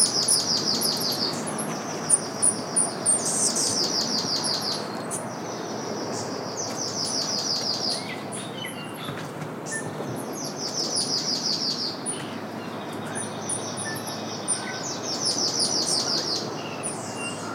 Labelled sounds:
Rifleman (Acanthisitta chloris)